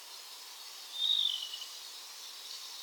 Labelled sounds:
Water Rail (Rallus aquaticus)
- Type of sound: nocturnal flight call
- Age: adult
- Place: Ireland, Cork, County Cork
- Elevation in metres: 160
- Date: 2020-07-11 01:30